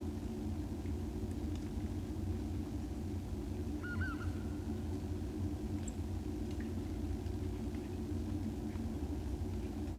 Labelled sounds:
Greater White-fronted Goose (Anser albifrons)
- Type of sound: nocturnal flight call
- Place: Knockabbey, Louth, County Louth, Ireland
- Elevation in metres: 40
- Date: 2023-11-02 22:30